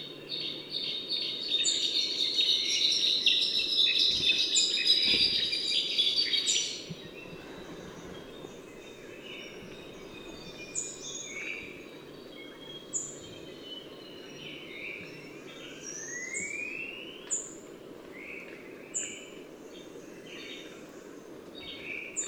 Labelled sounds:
Brown-backed Solitaire (Myadestes occidentalis)
- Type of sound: song